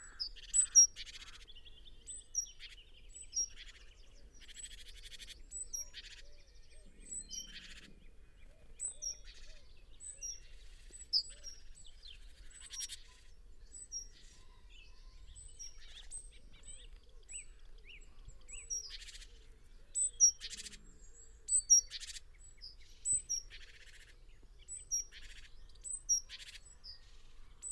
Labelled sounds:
Great Tit (Parus major)
- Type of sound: call
- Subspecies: newtoni
- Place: Ryedale District (near West Lutton), North Yorkshire, England, United Kingdom
- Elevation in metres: 90
- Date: 2018-04-08 05:56